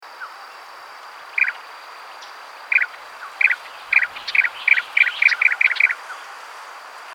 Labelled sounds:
Little Rush Warbler (Bradypterus baboecala)
- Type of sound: call
- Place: Malawi - Luwawa Forest Lodge area, Mzimba, Northern Region, Malawi
- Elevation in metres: 1600
- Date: 2015-11-29 06:44
- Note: Same bird as XC311635